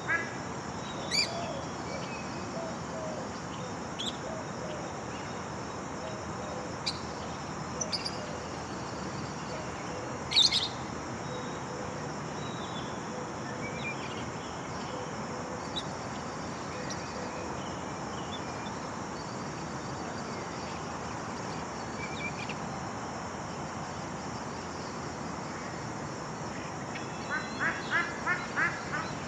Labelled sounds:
Rosy-faced Lovebird (Agapornis roseicollis)
- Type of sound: call